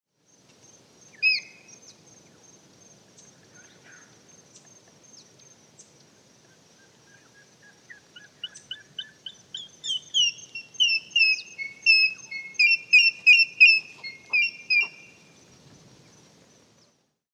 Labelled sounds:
African Grey Hornbill (Lophoceros nasutus)
- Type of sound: call, song
- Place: Manyeleti Game Reserve, South Africa
- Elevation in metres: 360
- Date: 2023-08-30 08:30